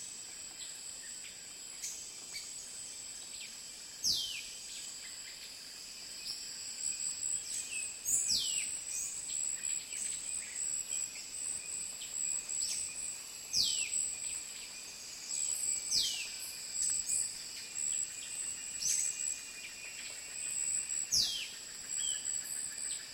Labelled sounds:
Fulvous Shrike-Tanager (Lanio fulvus)
- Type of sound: song